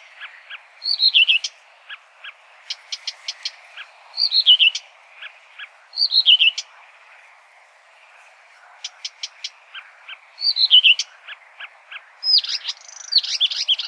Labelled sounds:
Blyth's Reed Warbler (Acrocephalus dumetorum)
- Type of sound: song